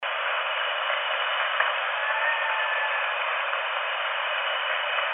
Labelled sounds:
Santa Marta Screech Owl (Megascops gilesi)
- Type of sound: call
- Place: RNA El Dorado, Sierra de Santa Marta, Magdalena, Colombia
- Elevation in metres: 2000
- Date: 2007-08-25 21:00